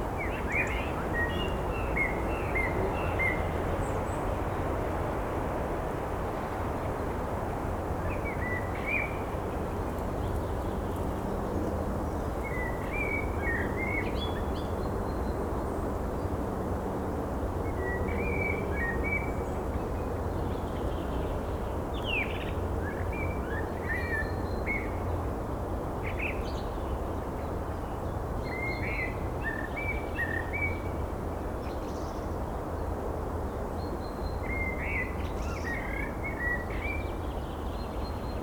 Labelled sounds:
Song Thrush (Turdus philomelos)
- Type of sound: song